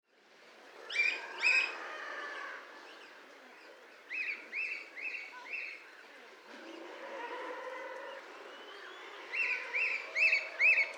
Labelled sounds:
Common Murre (Uria aalge)
- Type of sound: call
- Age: juvenile
- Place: Stora Karlsö, Gotland, Sweden
- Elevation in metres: 30
- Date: 2018-07-06 00:03
- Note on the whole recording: Call from juvenil on breeding clif